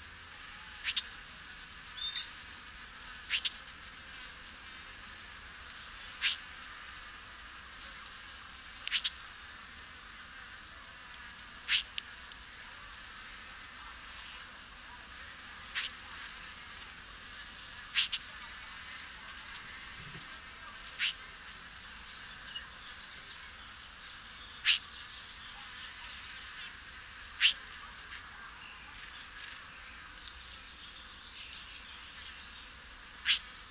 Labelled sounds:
Boucard's Wren (Campylorhynchus jocosus)